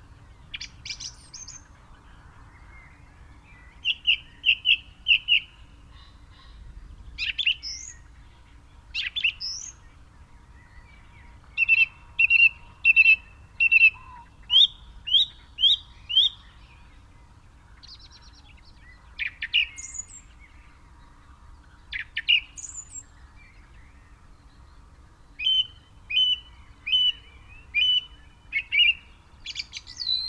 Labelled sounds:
Song Thrush (Turdus philomelos)
- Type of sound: song